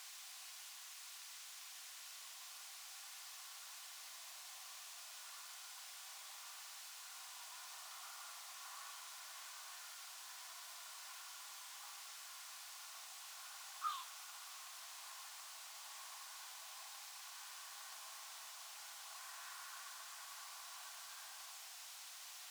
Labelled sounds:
Eurasian Bittern (Botaurus stellaris)
- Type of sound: nocturnal flight call